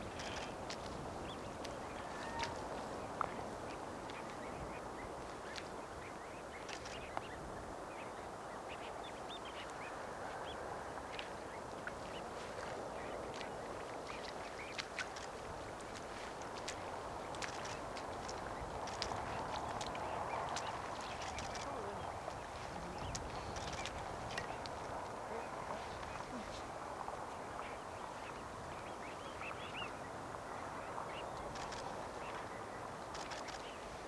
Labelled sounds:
Dunlin (Calidris alpina)